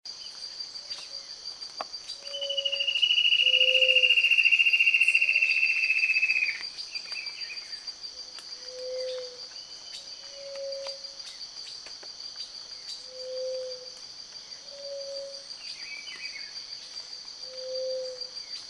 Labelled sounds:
White-browed Antbird (Myrmoborus leucophrys)
- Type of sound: song
- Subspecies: angustirostris
- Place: Saül, French Guiana
- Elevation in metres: 220
- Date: 2015-02-24 07:28
- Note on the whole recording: Intervals shortened